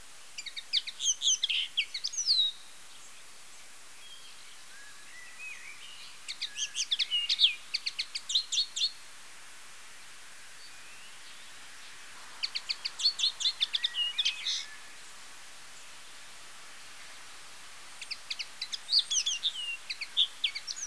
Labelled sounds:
Common Linnet (Linaria cannabina)